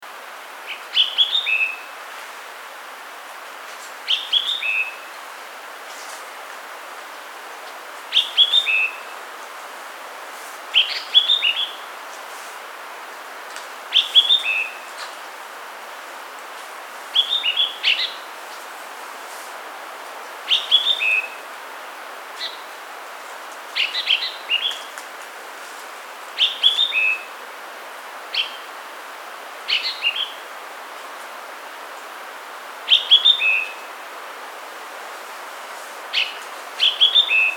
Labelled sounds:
Chestnut Bulbul (Hemixos castanonotus)
- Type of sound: song
- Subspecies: canipennis
- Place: near Jianning Sanming, Fujian China, China
- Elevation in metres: 740
- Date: 2016-05-11 09:00